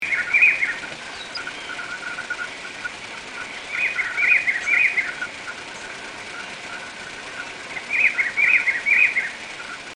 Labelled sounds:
Rufous-browed Peppershrike (Cyclarhis gujanensis)
- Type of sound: song
- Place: Bação, Itabirito MG, Brazil
- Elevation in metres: 730
- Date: 2007-02-07 8:33